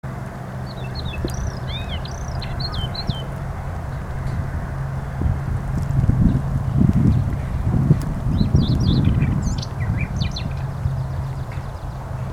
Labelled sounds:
Siberian Rubythroat (Calliope calliope)
- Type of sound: song
- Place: Yakutsk, Gorod Yakutsk, Respublika Sakha (Yakutiya), Russian Federation
- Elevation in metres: 100
- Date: 2021-06-02 12:00